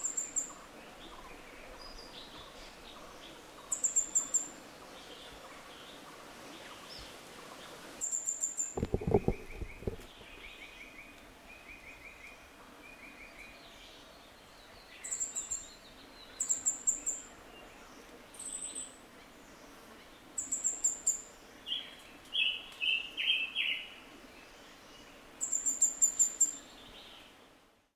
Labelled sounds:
Speckled Piculet (Picumnus innominatus)
- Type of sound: call